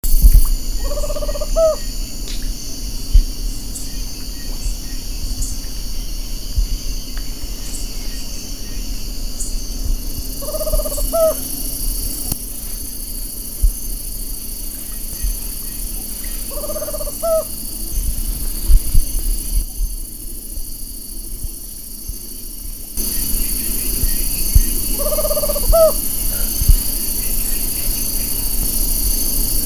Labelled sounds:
Tropical Screech Owl (Megascops choliba)
- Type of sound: song
- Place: Colombia, Valle del Cauca, Municipio de Andalucía, Corregimiento Campo Alegre, Finca Charco de Oro, Humedal La Bolsa
- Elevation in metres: 900
- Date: 2010-03-12 19:00